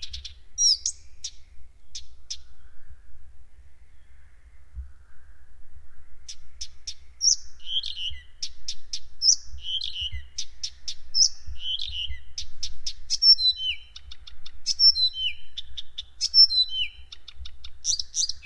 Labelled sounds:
Blyth's Reed Warbler (Acrocephalus dumetorum)